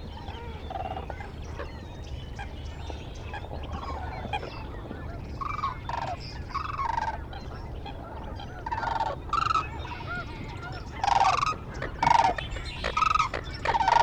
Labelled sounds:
Sandhill Crane (Antigone canadensis)
- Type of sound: flight call